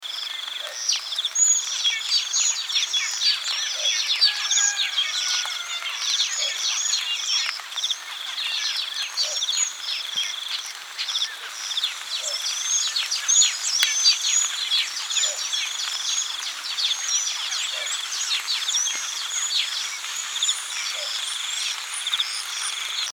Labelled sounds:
Taveta Weaver (Ploceus castaneiceps)
- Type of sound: call, song
- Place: Lake Duluti, Arusha, Arusha Region, Tanzania
- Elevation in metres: 1300
- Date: 2017-11-10 15:12